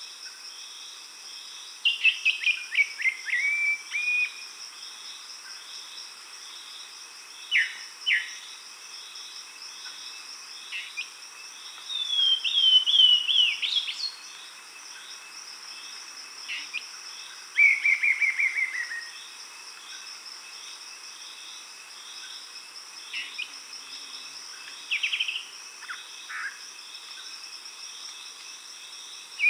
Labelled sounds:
Lawrence's Thrush (Turdus lawrencii)
- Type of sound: song